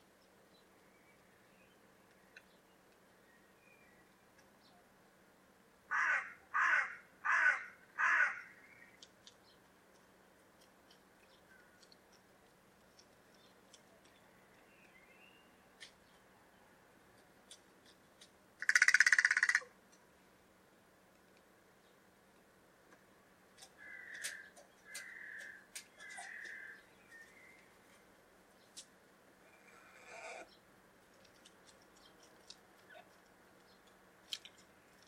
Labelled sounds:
Hooded Crow (Corvus cornix)